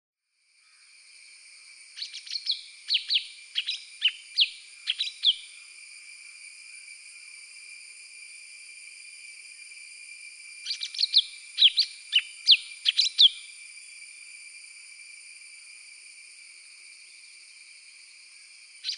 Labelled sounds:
Golden-fronted Leafbird (Chloropsis aurifrons)
- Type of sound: song
- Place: Thattekad--The Hornbill Camp, Ernakulam County, Kerala, India
- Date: 2017-04-12 6:00